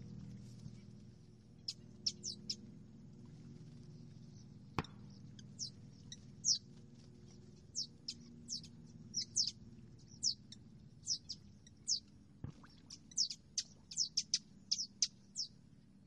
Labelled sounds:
Black-headed Weaver (Ploceus melanocephalus)